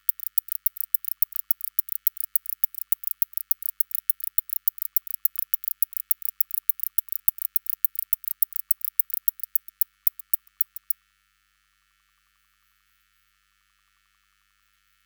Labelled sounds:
Hvar Saw Bush-cricket (Barbitistes kaltenbachi)
- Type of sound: ? calling song